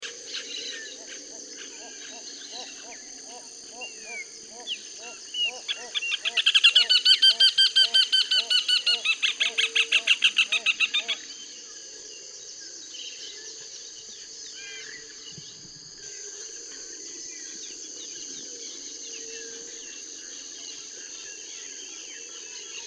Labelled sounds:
Rufescent Tiger Heron (Tigrisoma lineatum)
- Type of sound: call
- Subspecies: marmoratum
- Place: Barba Azul Nature Reserve, Beni, Bolivia
- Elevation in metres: 150
- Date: 2021-11-14 05:55